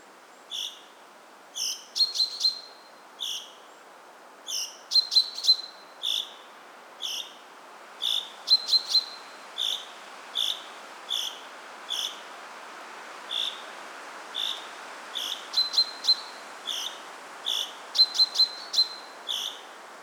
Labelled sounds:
Common Chaffinch (Fringilla coelebs)